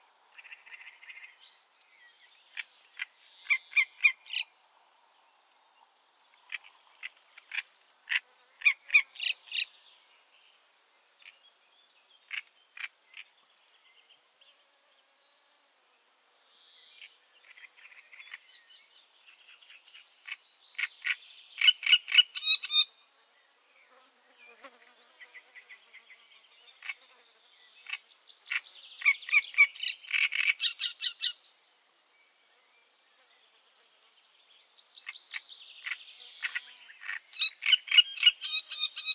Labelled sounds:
Great Reed Warbler (Acrocephalus arundinaceus)
- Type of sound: song